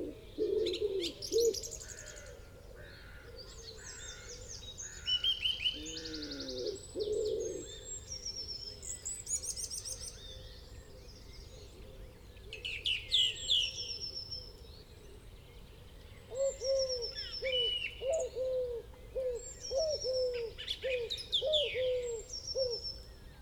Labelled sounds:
Common Wood Pigeon (Columba palumbus)